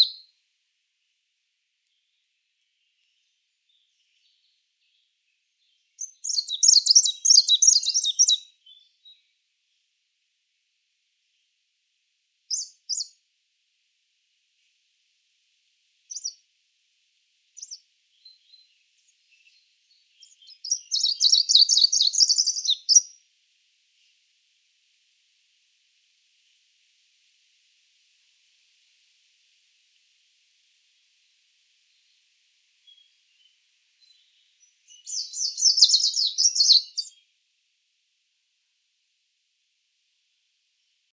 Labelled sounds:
Greenish Warbler (Phylloscopus trochiloides)